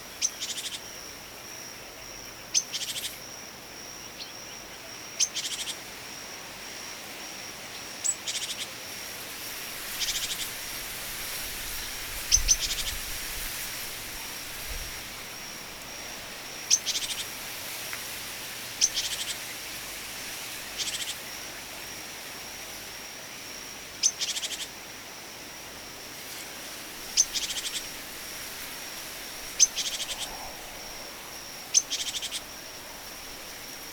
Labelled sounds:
Great Tit (Parus major)
- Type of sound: song